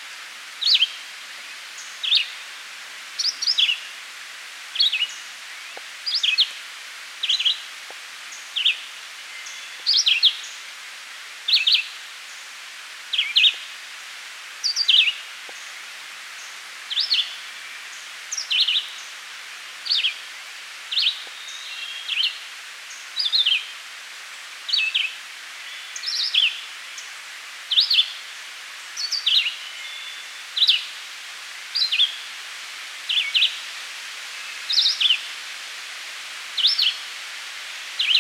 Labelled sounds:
Red-eyed Vireo (Vireo olivaceus)
- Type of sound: song